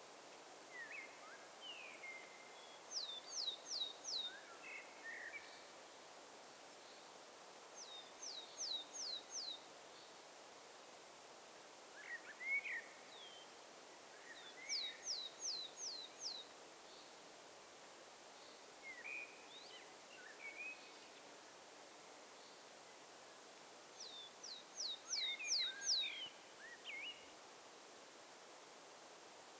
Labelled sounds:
Willow Tit (Poecile montanus)
- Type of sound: song
- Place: Arrondissement de Pontarlier (near Chaux-Neuve), Doubs, Bourgogne-Franche-Comté, France
- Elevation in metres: 1300
- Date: 2024-04-06 19:00